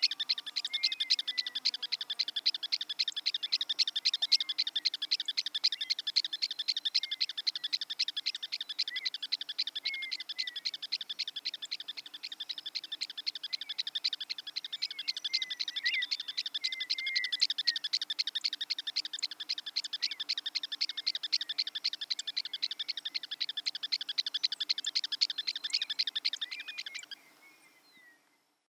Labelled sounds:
Campo Miner (Geositta poeciloptera)
- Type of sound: song